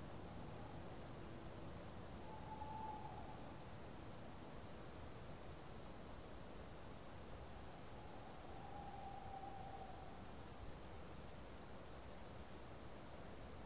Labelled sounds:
Tawny Owl (Strix aluco)
- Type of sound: song